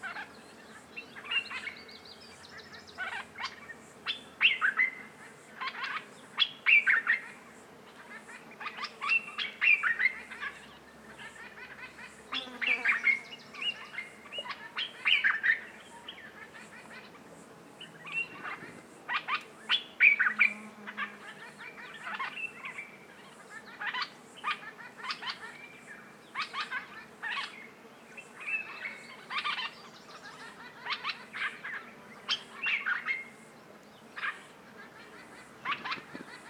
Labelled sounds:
Dark-capped Bulbul (Pycnonotus tricolor)